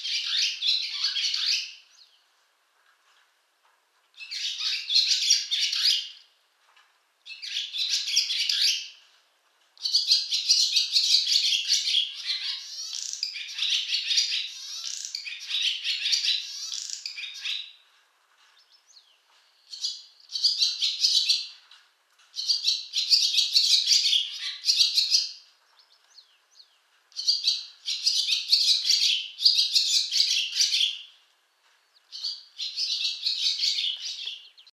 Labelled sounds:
Barn Swallow (Hirundo rustica)
- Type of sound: song